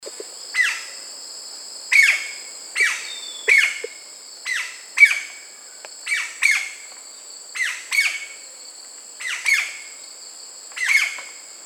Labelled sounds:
White-bellied Woodpecker (Dryocopus javensis)
- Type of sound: call
- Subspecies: parvus
- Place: Teupah Selatan, Kabupaten Simeulue, Aceh, Indonesia
- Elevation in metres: 60
- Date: 2019-09-01 11:19